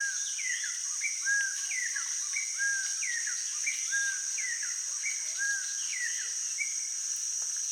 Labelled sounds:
Yellow-tailed Oriole (Icterus mesomelas)
- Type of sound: song
- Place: Parque Yaguarundi, Mexico
- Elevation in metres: 40
- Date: 2023-02-26 08:04
- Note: not 100% sure